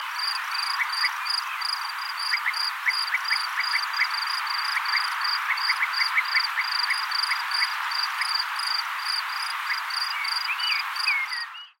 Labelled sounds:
European Bee-eater (Merops apiaster)
- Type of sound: flight call
- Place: Varen, Leuk, Wallis, Switzerland
- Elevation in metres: 600
- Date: 2017-06-03 08:00